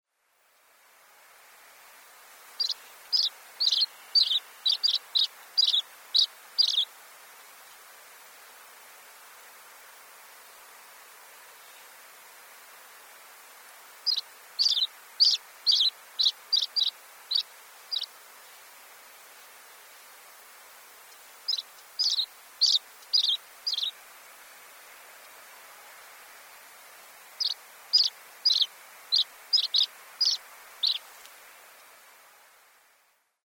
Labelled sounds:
Grey-hooded Sierra Finch (Phrygilus gayi)
- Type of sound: song
- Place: Rio Blanco-Road to Mendoza, Chile
- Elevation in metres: 2500
- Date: 2007-10-28 10:00
- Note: Considrable water noise below 3000 Hz filtered out